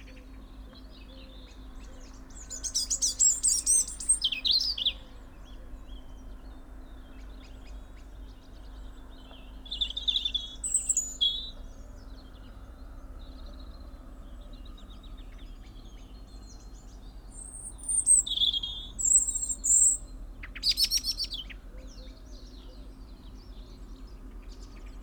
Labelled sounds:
European Robin (Erithacus rubecula)
- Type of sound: song